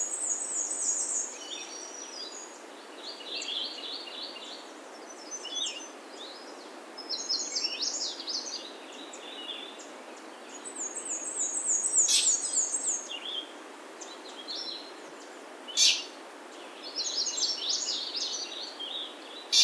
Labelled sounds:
Black-and-white Warbler (Mniotilta varia)
- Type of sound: call, song
- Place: Caryville, Campbell County, Tennessee, United States
- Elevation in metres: 800
- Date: 2016-05-07 08:30
- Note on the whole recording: Deciduous forest edge